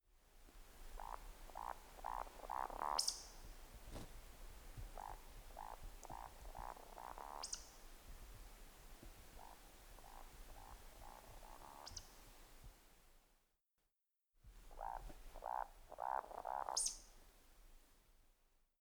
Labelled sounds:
Eurasian Woodcock (Scolopax rusticola)
- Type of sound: flight call, song
- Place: Vetepere, Järva Parish, Järva maakond, Estonia
- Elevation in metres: 80
- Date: 2019-07-10 23:00